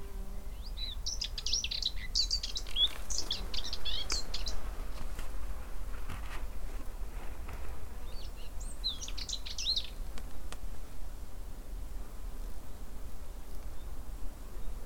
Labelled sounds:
Eastern Subalpine Warbler (Curruca cantillans)
- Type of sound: song